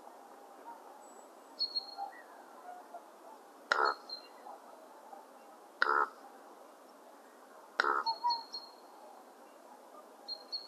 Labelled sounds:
Northern Raven (Corvus corax)
- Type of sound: call